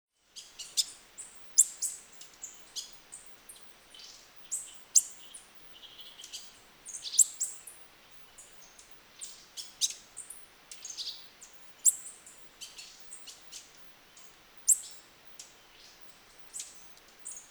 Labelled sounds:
Metallic-green Tanager (Tangara labradorides)
- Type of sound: call
- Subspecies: labradorides
- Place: Tandayapa Valley, Pichincha, Ecuador
- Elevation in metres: 1800
- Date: 2012-02-07 8:20
- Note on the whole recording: Part of a flock attracted by pygmy-owl imitating. Two birds sitting together were target of rec